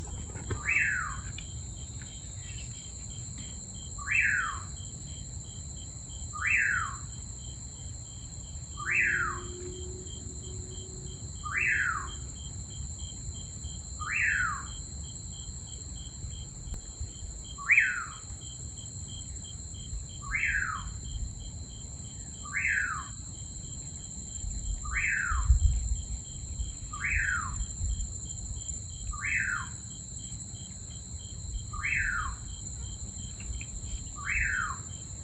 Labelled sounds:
Pauraque (Nyctidromus albicollis)
- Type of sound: call
- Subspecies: merrilli
- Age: adult
- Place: Bentsen-Rio Grande Valley State Park, Hidalgo County, Texas, United States
- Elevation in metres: 40
- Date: 2022-05-16 20:45